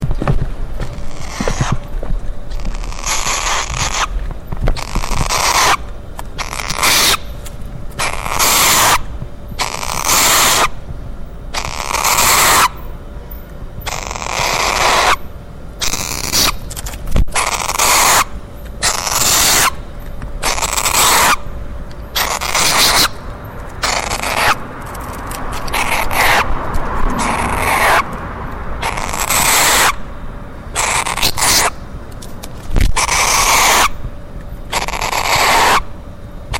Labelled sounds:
Short-eared Owl (Asio flammeus)
- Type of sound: song
- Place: Banhado com palmeiras ( Mauritia flexuosa) na margem direita do Ribeirão Cristal - Cristalina, Goiás., Brazil
- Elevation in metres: 990
- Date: 2010-04-16 18:10
- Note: Asio flammeus juvenil vocalizando em moitas de capim aguardando ser alimentado pelos pais